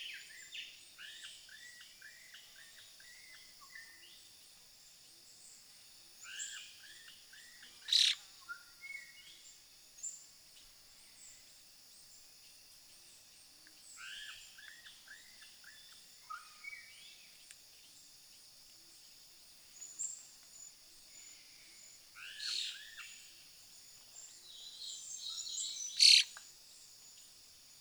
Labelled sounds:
Slaty Cuckooshrike (Coracina schistacea)
- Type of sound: call